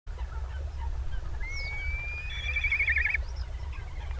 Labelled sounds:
Black Kite (Milvus migrans)
- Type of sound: call
- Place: doñana visitable, sevilla, andalucía, Spain
- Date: 2017-03-20